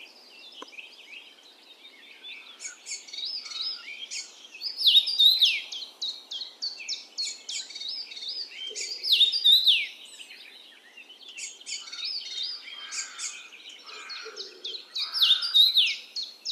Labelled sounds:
Common Rosefinch (Carpodacus erythrinus)
- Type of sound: song